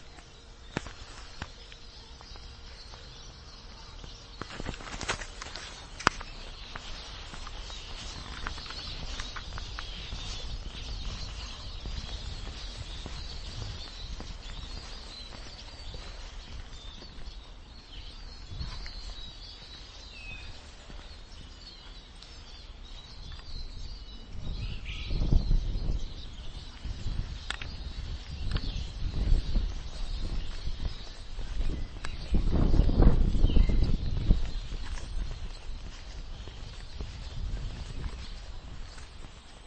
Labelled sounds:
Eurasian Siskin (Spinus spinus)